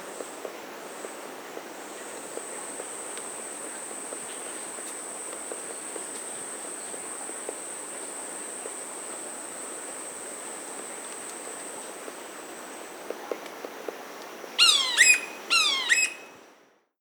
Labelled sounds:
Stripe-cheeked Woodpecker (Piculus callopterus)
- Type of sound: call